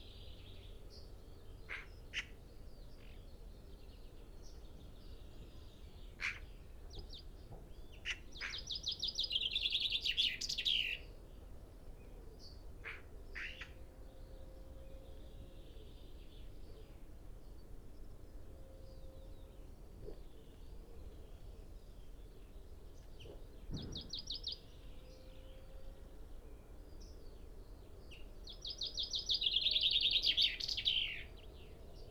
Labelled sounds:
Eurasian Magpie (Pica pica)
- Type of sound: call